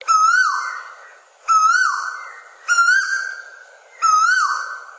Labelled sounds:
Asian Koel (Eudynamys scolopaceus)
- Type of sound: call
- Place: Singapore
- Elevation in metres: 110
- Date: 2014-01-02 12:00